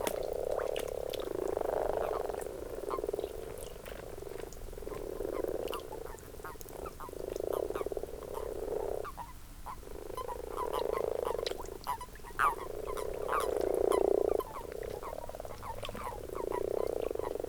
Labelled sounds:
Common Frog (Rana temporaria)
- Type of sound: advertisement call